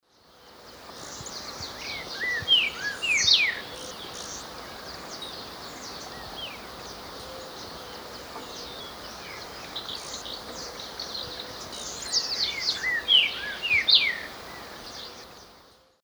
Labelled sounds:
Streaked Saltator (Saltator striatipectus)
- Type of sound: song
- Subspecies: peruvianus
- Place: Cajamarca: San Ignacio road, Peru
- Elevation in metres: 665